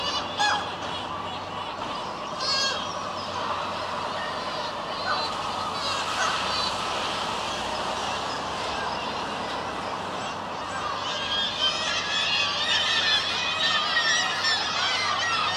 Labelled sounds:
Black-legged Kittiwake (Rissa tridactyla)
- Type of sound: call, song, various calls
- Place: Boulogne-sur-Mer, Pas-de-Calais, Nord-Pas-de-Calais Picardie, France
- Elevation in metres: 10
- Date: 2018-04-07 07:30